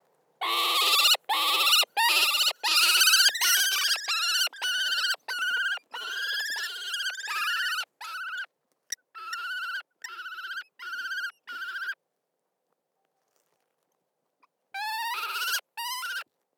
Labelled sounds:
Common Kestrel (Falco tinnunculus)
- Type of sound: call
- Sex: female
- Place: Cawdor, Highland, Scotland, United Kingdom
- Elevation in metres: 70
- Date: 1999-05-25 15:00
- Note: food drop in nest: female calls, male arrives. mic in nest